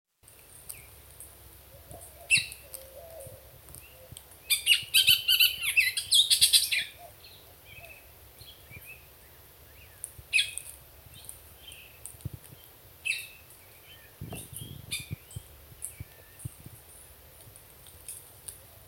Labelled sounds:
Bullock's Oriole (Icterus bullockii)
- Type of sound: song
- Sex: male
- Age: adult
- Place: Cibola National Wildlife Refuge (near Cibola), La Paz County, Arizona, United States
- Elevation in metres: 70
- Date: 2020-04-29 07:00
- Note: Adult male in breeding plumage, perched on cottonwood tree in planted conservation area cottonwood stand